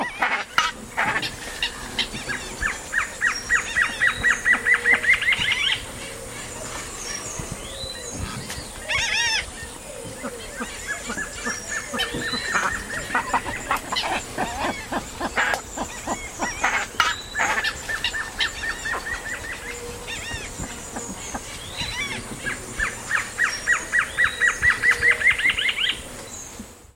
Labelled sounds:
Black-crested Antshrike (Sakesphorus canadensis)
- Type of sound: song
- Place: Llanos - Hato El Cedral, Venezuela
- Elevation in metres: 90
- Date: 2012-02-02 00:00